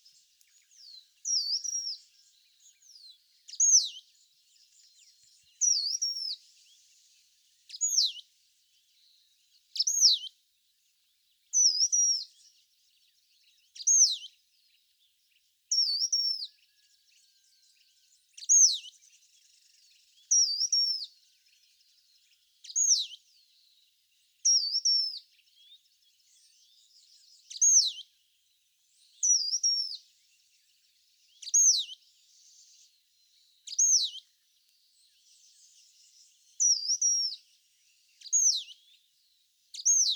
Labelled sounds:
Greenish Elaenia (Myiopagis viridicata)
- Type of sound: dawn song
- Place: San Pablo Etla, San Pablo Etla, Oaxaca, Mexico
- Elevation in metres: 1700
- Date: 2021-05-25 07:00